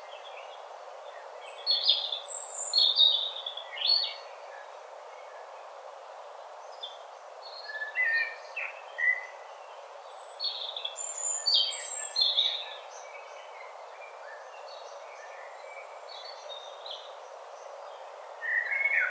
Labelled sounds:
European Robin (Erithacus rubecula)
- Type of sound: song